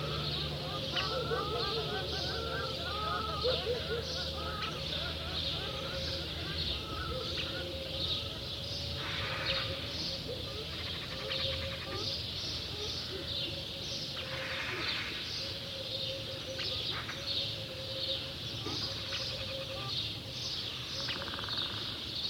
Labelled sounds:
Ruddy Shelduck (Tadorna ferruginea)
- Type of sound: song